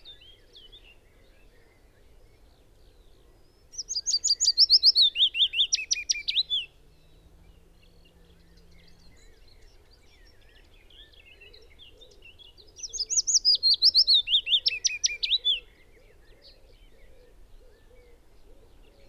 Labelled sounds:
Willow Warbler (Phylloscopus trochilus)
- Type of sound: song